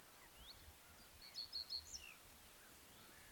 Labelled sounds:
Common Reed Bunting (Emberiza schoeniclus)
- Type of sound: song
- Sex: male
- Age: adult
- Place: Noyelles-sur-Mer, Somme, Hauts-de-France, France
- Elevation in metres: 0
- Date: 2020-06-04 11:29